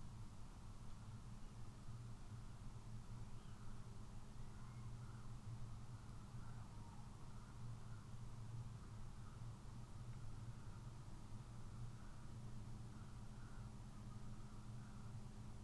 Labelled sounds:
Tawny Owl (Strix aluco)
- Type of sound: call